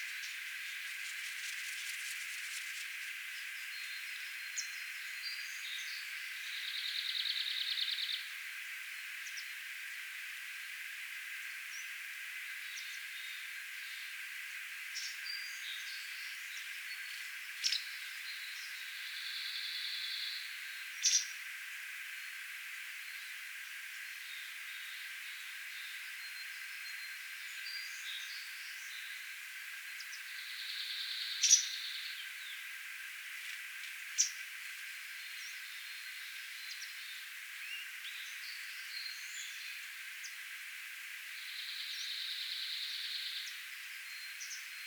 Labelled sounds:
Arctic Warbler (Phylloscopus borealis)
- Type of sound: song